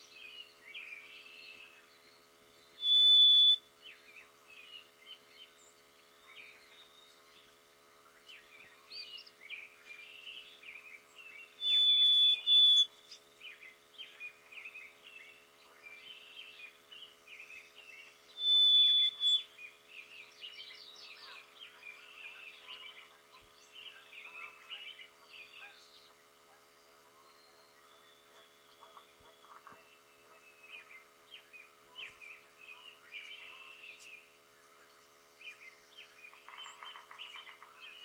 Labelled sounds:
Harris's Sparrow (Zonotrichia querula)
- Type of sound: song